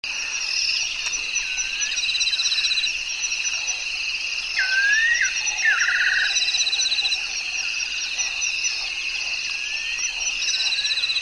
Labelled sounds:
Black-shouldered Nightjar (Caprimulgus nigriscapularis)
- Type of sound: song
- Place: Lake Mburo National Park, Uganda
- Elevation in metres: 1330
- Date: 2015-09-11 06:15